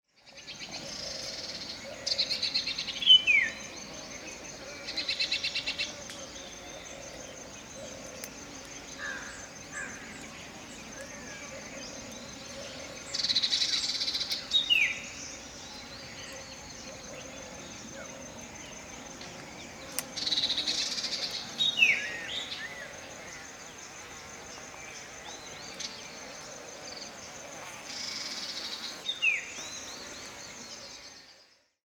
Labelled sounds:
Common Iora (Aegithina tiphia)
- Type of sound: call
- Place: Bardiya National Park, Bardiya, Lumbini Province, Nepal
- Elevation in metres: 170
- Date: 2023-02-26 07:30